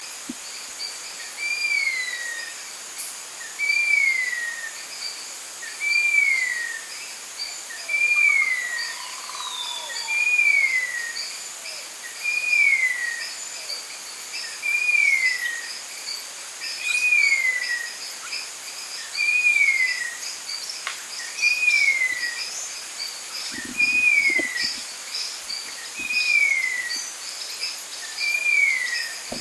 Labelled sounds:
Cinnamon Attila (Attila cinnamomeus)
- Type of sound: call
- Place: Kourou, Guatemala, French Guiana
- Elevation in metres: 10
- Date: 2019-03-14 13:30